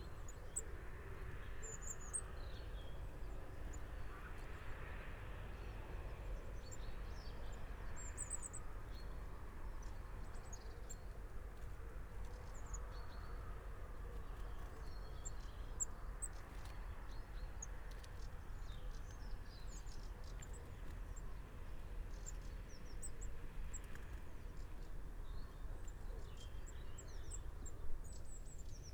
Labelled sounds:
Eurasian Blue Tit (Cyanistes caeruleus)